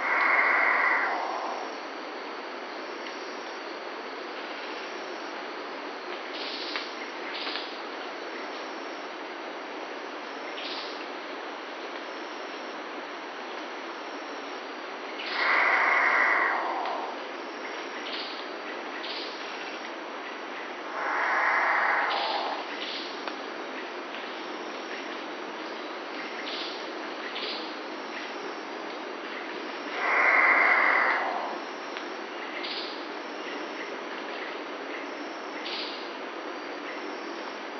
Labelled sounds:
Capuchinbird (Perissocephalus tricolor)
- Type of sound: call